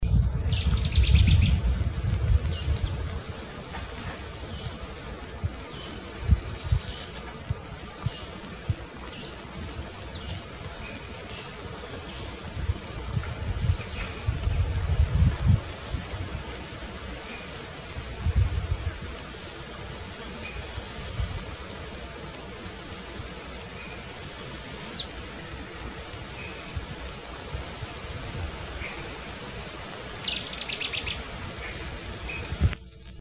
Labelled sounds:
Minas Gerais Tyrannulet (Phylloscartes roquettei)
- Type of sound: song
- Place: Fazenda Alcatraz, Araçuaí-MG, Brazil
- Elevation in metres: 396
- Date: 2004-09-27 08:45